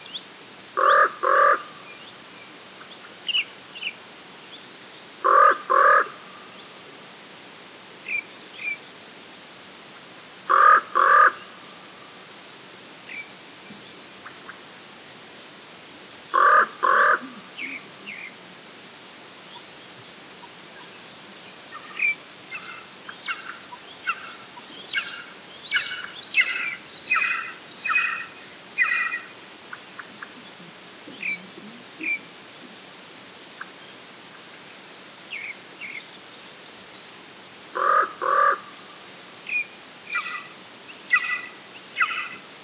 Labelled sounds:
Northern Raven (Corvus corax)
- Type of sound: alarm call, call
- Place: Kvaløya, Tromsø, Troms, Norway
- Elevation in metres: 440
- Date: 2019-05-06 14:00
- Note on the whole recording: zoom f4 telinga